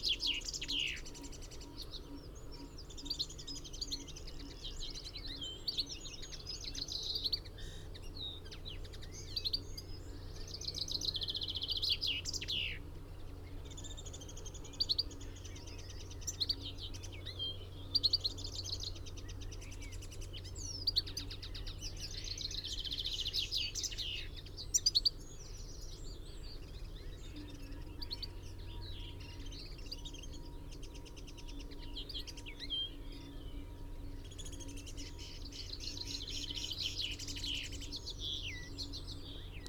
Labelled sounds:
European Goldfinch (Carduelis carduelis)